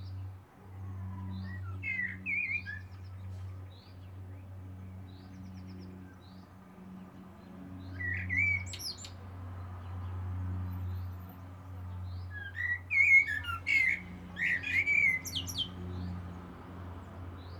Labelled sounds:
Common Blackbird (Turdus merula)
- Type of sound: song